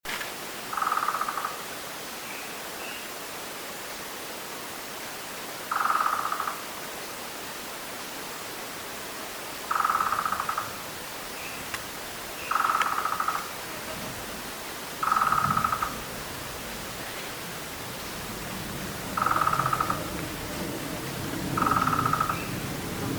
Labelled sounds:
Surucua Trogon (Trogon surrucura)
- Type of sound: alarm call
- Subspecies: aurantius
- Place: Itamonte, Itamonte, Minas Gerais, Brazil
- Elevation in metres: 1700
- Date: 2015-01-16 10:56